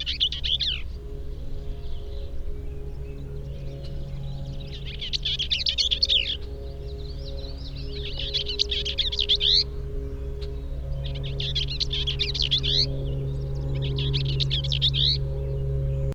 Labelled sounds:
Bell's Vireo (Vireo bellii)
- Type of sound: song